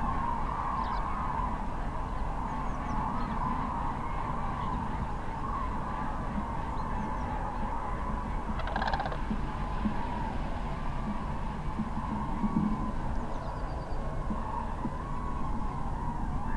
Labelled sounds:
Common Crane (Grus grus)
- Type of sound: call